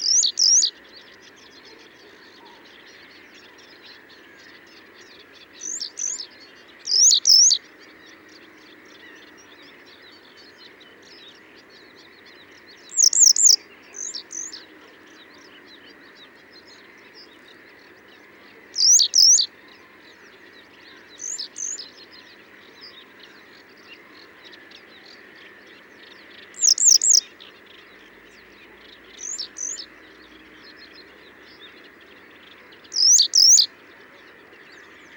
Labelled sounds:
Western Yellow Wagtail (Motacilla flava)
- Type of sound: song